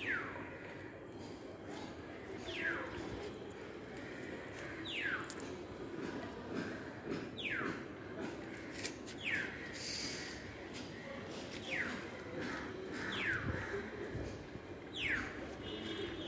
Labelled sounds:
Black-hooded Oriole (Oriolus xanthornus)